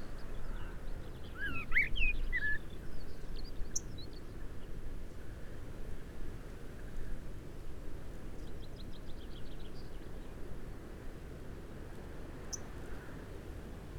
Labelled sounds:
Common Blackbird (Turdus merula)
- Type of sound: song